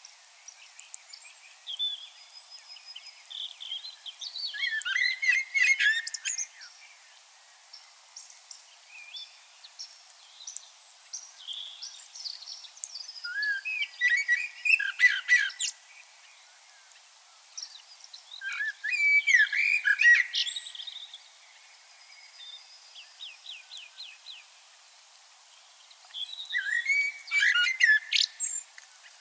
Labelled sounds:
Common Blackbird (Turdus merula)